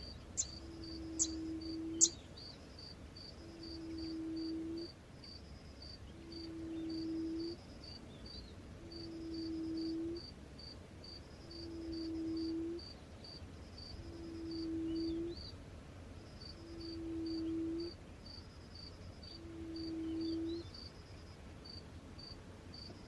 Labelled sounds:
Common Buttonquail (Turnix sylvaticus)
- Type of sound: song